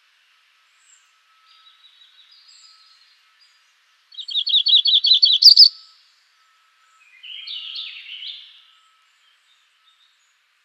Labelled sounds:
Audubon's Warbler (Setophaga auduboni)